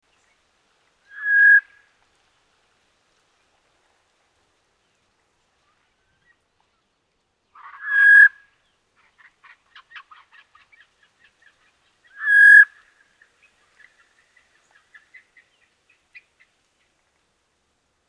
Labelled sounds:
Lesser Ground Cuckoo (Morococcyx erythropygus)
- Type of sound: call
- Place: Puerto Arista, Chiapas, Mexico
- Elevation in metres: 10
- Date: 2015-03-31 11:30
- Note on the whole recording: call in response to playback from a bird perched high in a tall tree at the edge of a small patch of thornscrub adjacent to mangroves and open pastures